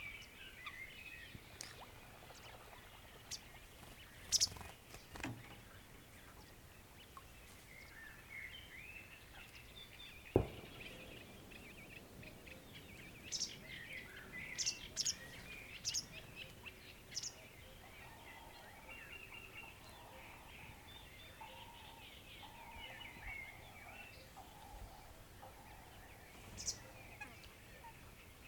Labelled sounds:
White Wagtail (Motacilla alba)
- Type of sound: call
- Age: adult
- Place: Arrondissement de Châlons-en-Champagne (near Belval-en-Argonne), Marne, Grand Est, France
- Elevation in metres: 160
- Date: 2022-05-31 21:36